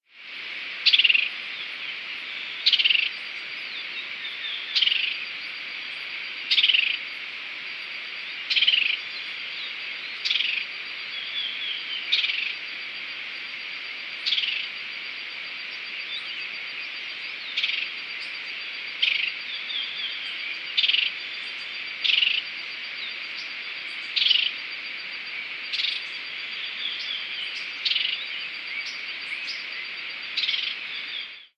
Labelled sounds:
Cabanis's Spinetail (Synallaxis cabanisi)
- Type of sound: call
- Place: Lower Satipo road, Junín, Peru
- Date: 2008-08-05 06:45
- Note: ID certainty 100%. (Archiv. tape 537 side A track 66 seq. A)